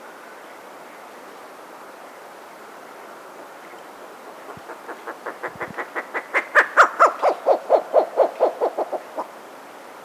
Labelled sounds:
Rufous-legged Owl (Strix rufipes)
- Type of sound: song